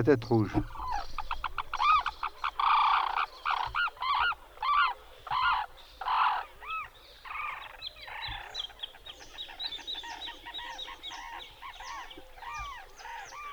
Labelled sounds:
Sarus Crane (Antigone antigone)
- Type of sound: call